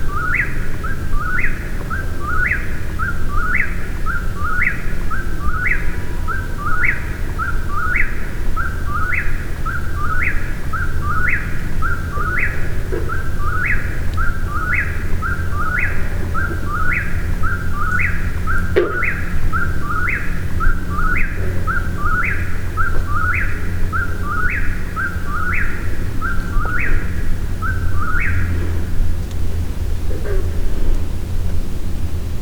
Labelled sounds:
Eastern Whip-poor-will (Antrostomus vociferus)